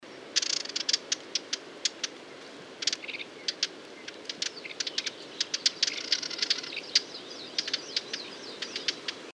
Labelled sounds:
Lesser Whitethroat (Curruca curruca)
- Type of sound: call
- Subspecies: blythi
- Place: Astrakhanka, Kazakhstan
- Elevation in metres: 120
- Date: 2011-05-12 10:19